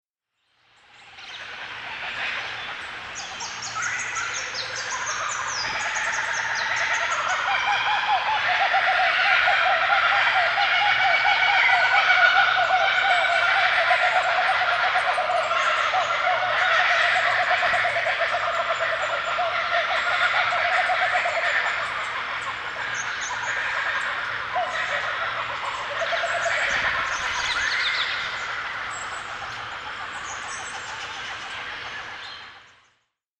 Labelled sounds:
Laughing Kookaburra (Dacelo novaeguineae)
- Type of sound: song
- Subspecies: novaeguineae
- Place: Royal National Park, New South Wales, Australia
- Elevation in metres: 100
- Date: 2013-04-09 08:30